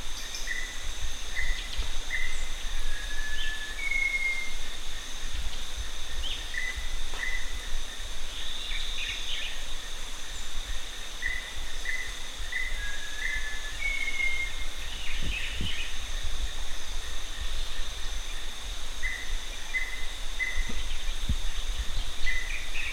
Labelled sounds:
Eastern Bearded Greenbul (Criniger chloronotus)
- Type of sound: call